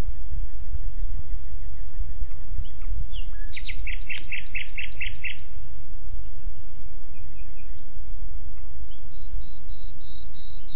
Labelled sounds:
Common Nightingale (Luscinia megarhynchos)
- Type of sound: song